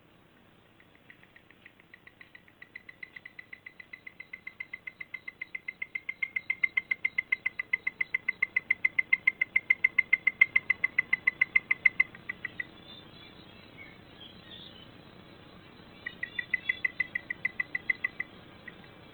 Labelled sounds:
Crested Honey Buzzard (Pernis ptilorhynchus)
- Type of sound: call
- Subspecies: orientalis
- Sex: female
- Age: adult
- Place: Northern Taiwan, Taiwan
- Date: 2021-07-07 08:19